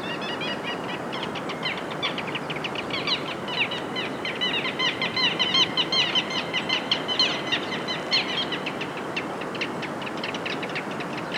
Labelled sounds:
Little Gull (Hydrocoloeus minutus)
- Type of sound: call